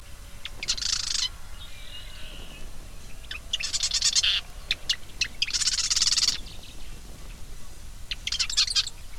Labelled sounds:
Grass Wren (Cistothorus platensis)
- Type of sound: song
- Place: Almoloya marshes, México, Mexico
- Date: 2003-04-18 13:00
- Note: ID certainty 100%. (Archiv. tape 169 side B track 6 seq. A)